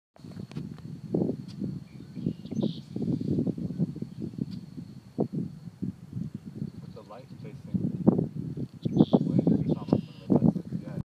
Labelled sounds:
Seaside Sparrow (Ammospiza maritima)
- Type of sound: song
- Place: Milford, Sussex County, Delaware, United States
- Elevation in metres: 0
- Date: 2015-07-06 14:00